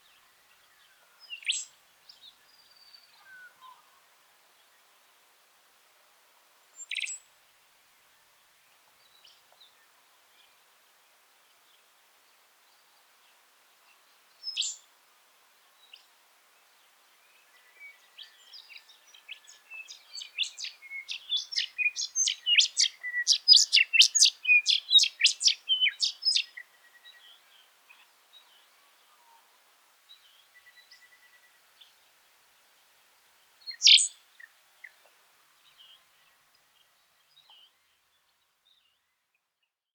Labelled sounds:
Rufous Songlark (Cincloramphus mathewsi)
- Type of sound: song